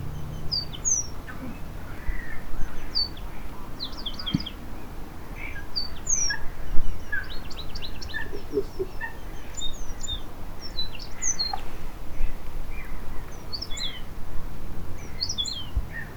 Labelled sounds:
Eurasian Penduline Tit (Remiz pendulinus)
- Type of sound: song
- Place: Brandenburg (near Havelsee), Brandenburg, Germany
- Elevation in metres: 30
- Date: 2017-04-09 16:00
- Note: same bird as XC364049